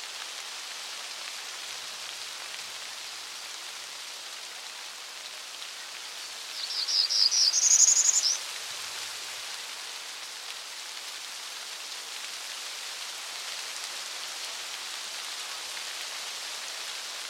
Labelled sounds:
Tropical Parula (Setophaga pitiayumi)
- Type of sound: song